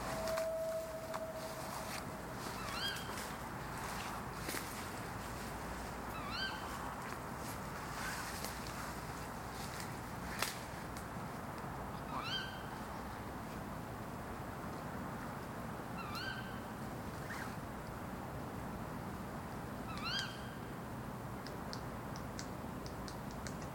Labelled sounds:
Tawny Owl (Strix aluco)
- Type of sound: call